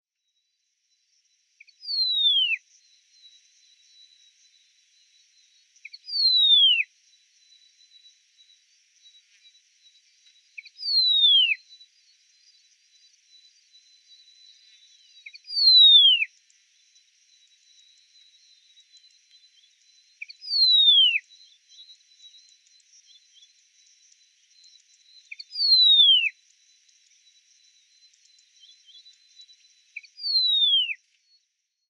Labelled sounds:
Eastern Long-billed Lark (Certhilauda semitorquata)
- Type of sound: song
- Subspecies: transvaalensis
- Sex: male
- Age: adult
- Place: Pixley Ka Seme Local Municipality (near Wakkerstroom), Gert Sibande District Municipality, Mpumalanga, South Africa
- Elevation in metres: 1900
- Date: 2022-12-15 09:05